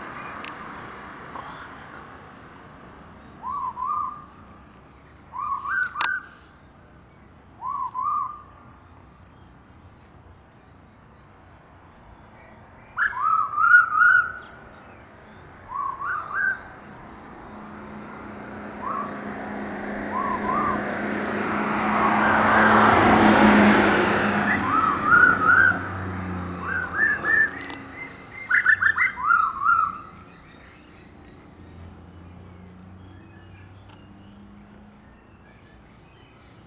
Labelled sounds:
Pacific Koel (Eudynamys orientalis)